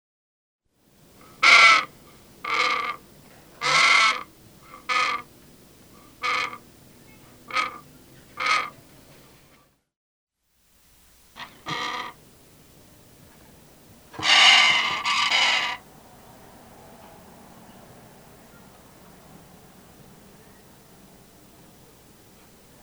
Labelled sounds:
Pesquet's Parrot (Psittrichas fulgidus)
- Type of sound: alarm call, call
- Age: adult
- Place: Tabubil, Western Province, Papua New Guinea
- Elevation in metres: 550
- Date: 1993-10-11 11:00
- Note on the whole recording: A bird in the hand that had been brought to Phil Gregory for advice